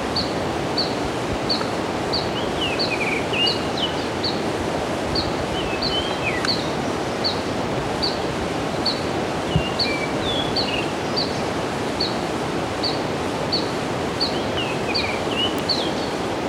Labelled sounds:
Orange-banded Flycatcher (Nephelomyias lintoni)
- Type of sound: dawn song